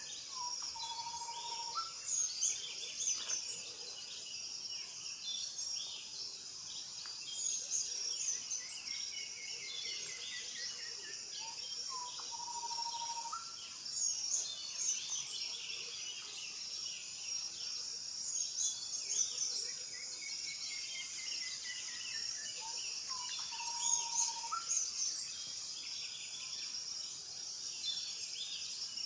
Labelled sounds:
Rufous-and-white Wren (Thryophilus rufalbus)
- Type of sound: song
- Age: adult
- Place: El Valle de Antón, Coclé Province, Panama
- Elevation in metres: 600
- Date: 2021-06-12 05:48
- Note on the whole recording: Creek and cicada noise